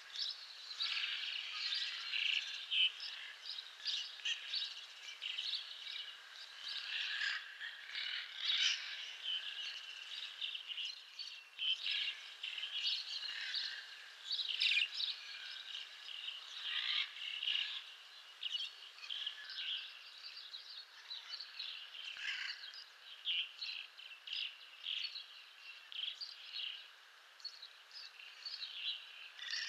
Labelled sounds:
Southern Martin (Progne elegans)
- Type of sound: call